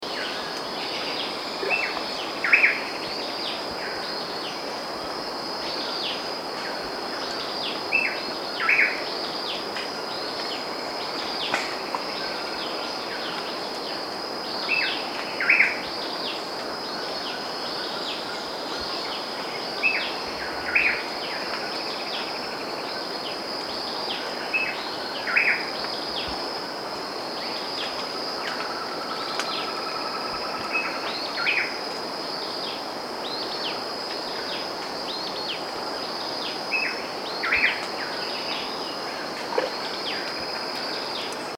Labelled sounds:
Buff-breasted Wren (Cantorchilus leucotis)
- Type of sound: call
- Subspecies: albipectus
- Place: Novo Progresso, State of Pará, Brazil
- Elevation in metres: 260
- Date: 2019-06-18 07:00